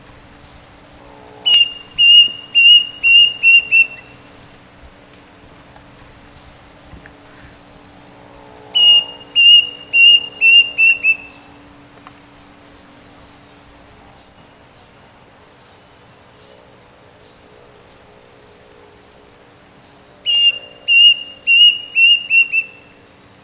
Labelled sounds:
Plaintive Cuckoo (Cacomantis merulinus)
- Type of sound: song
- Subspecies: threnodes
- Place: Clearwater Sanctuary, Ipoh, Kinta, Perak, Malaysia
- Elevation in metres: 30
- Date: 2013-08-31 18:00